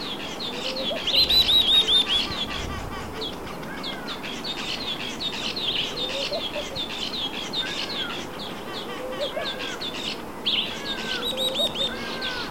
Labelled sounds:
Spectacled Weaver (Ploceus ocularis)
- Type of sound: call
- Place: Grahamstown, Western District, Eastern Cape, South Africa
- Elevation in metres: 480
- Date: 2015-02-08 15:30
- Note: Bird seen calling from a tree near a small stream